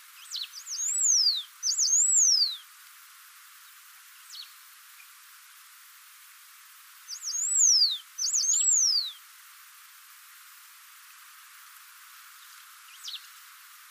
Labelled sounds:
Blue Finch (Porphyrospiza caerulescens)
- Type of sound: song
- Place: Serra do Cipo, Minas Gerais, Brazil
- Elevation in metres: 950
- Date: 2016-09-25 16:30